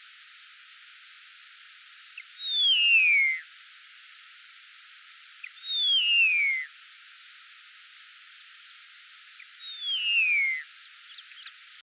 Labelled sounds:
Karoo Long-billed Lark (Certhilauda subcoronata)
- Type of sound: song